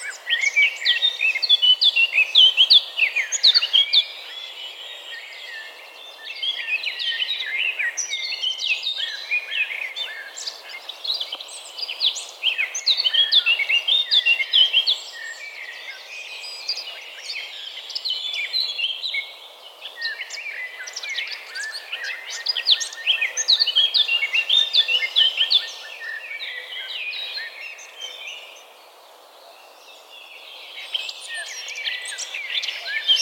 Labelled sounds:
Eurasian Blackcap (Sylvia atricapilla)
- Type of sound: song